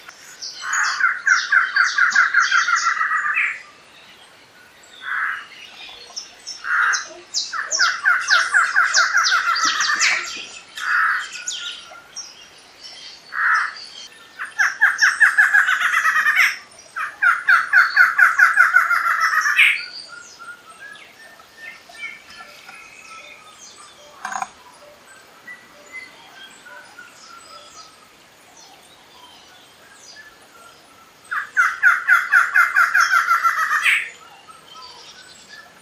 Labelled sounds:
Barred Antshrike (Thamnophilus doliatus)
- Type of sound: call, song
- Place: Reserva do Setor Sítio de Recreio Caraíbas-Goiânia, Goiás, Brazil
- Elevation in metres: 750
- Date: 2021-12-25 7:35